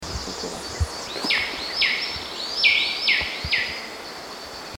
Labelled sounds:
Cinnamon-vented Piha (Lipaugus lanioides)
- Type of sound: song
- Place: Mata dos Caetés, Vargem Alta-ES, Espírito Santo, Brazil
- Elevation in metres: 950
- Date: 2020-11-27 07:00